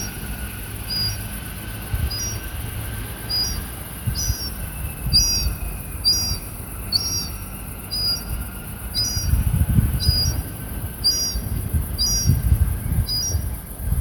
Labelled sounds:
Lesser Black-backed Gull (Larus fuscus)
- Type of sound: begging call
- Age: juvenile
- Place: Amsterdam, Amsterdam, Noord-Holland, Netherlands
- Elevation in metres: 0
- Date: 2020-07-26 21:40
- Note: juvenile bird on edge of low bridge, two adult birds on lantern post nearby